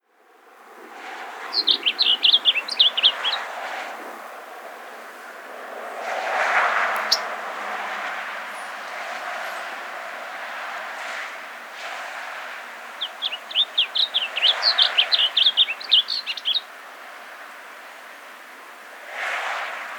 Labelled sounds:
Blue Grosbeak (Passerina caerulea)
- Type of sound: Pink, call, song
- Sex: male
- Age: adult
- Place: South Bay Blvd Mountain Bike Trails (near Morro Bay), San Luis Obispo County, California, United States
- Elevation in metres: 0
- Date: 2022-05-13 16:22
- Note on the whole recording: "Pink" call also heard. (Röde Video Mic ME, iPhone 11 Voice Record Pro, 96 kHz, 24 bit rate)